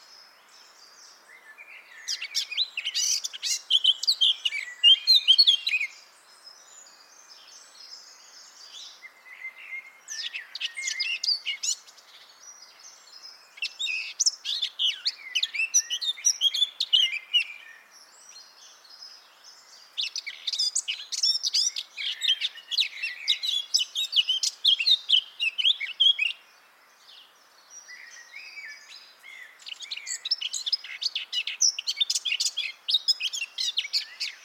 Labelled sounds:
Eurasian Blackcap (Sylvia atricapilla)
- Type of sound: song
- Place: Le Roeulx, Hainaut, Wallonie, Belgium
- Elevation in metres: 120
- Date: 2018-04-07 08:00